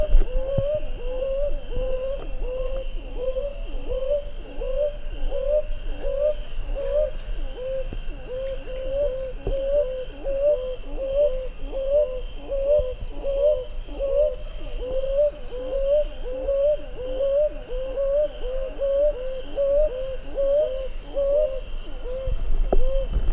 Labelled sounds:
Brown Hawk-Owl (Ninox scutulata)
- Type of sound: call, duet
- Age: adult
- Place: Railway colony Palakkad, India
- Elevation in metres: 100
- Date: 2022-12-03 22:00
- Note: Moonlit night. 21:49 Two individuals calling together